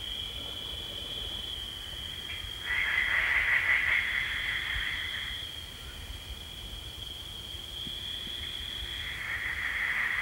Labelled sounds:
'Santa Marta' Screech-Owl (Megascops sp)
- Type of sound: song